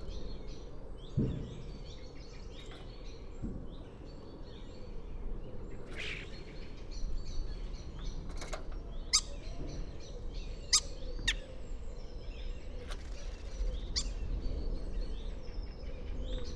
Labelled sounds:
Common Starling (Sturnus vulgaris)
- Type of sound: alarm call